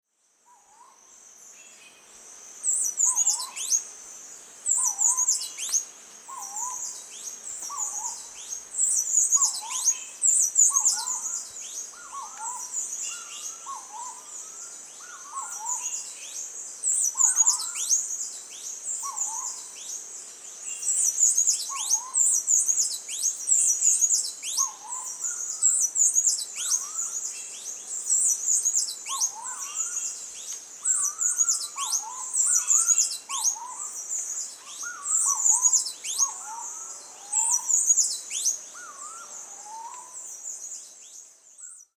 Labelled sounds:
Little Hermit (Phaethornis longuemareus)
- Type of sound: lekking birds
- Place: cayenne, French Guiana
- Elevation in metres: 1
- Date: 2010-09-29